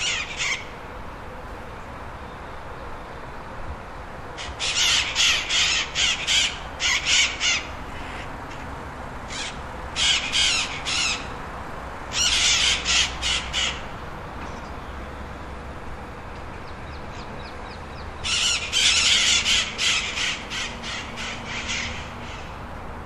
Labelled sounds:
Blue-crowned Parakeet (Thectocercus acuticaudatus)
- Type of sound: call